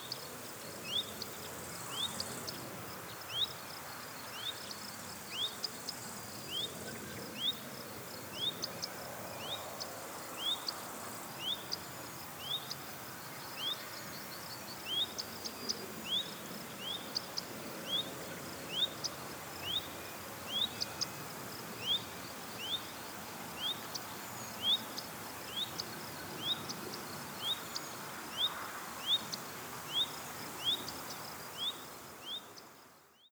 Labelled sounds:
Common Redstart (Phoenicurus phoenicurus)
- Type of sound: alarm call